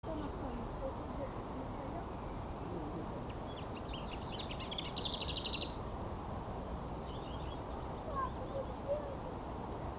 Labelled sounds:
Lesser Whitethroat (Curruca curruca)
- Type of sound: song
- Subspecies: curruca
- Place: Viktoriya, gorod Cheboksary, Chuvashia, Russian Federation
- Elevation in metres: 120
- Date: 2018-05-13 09:00